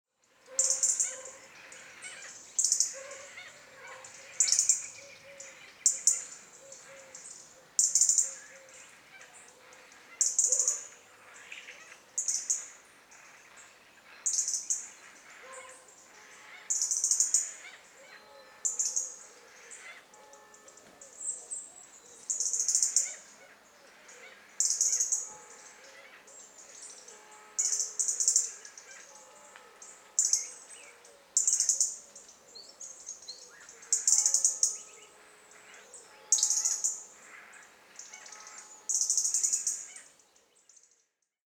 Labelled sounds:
European Robin (Erithacus rubecula)
- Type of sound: call
- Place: L'âne qui vole (near Cordes-sur-Ciel), Tarn, Occitanie, France
- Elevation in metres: 180
- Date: 2022-09-25 12:00
- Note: High-pass filtered. ls-12+ stereo clippy em272